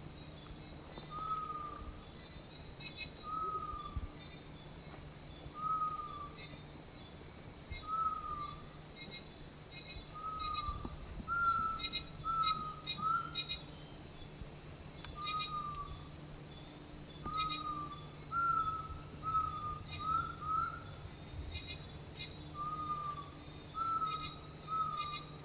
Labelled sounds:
Tawny-faced Quail (Rhynchortyx cinctus)
- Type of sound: song